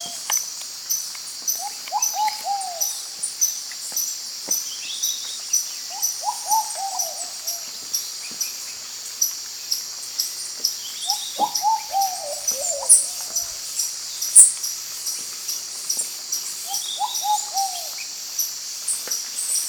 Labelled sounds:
Plumbeous Pigeon (Patagioenas plumbea)
- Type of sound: song
- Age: adult
- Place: Localidad Sacha Lodge--Kapok Tower, Shushufindi, Sucumbíos, Ecuador
- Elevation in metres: 240
- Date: 2022-03-04 10:30